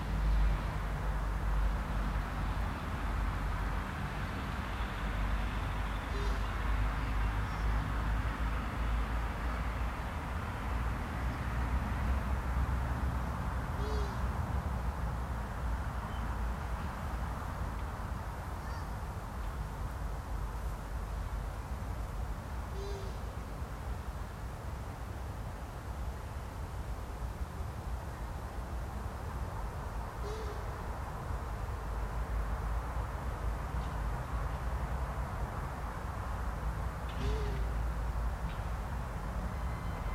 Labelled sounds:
Long-eared Owl (Asio otus)
- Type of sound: song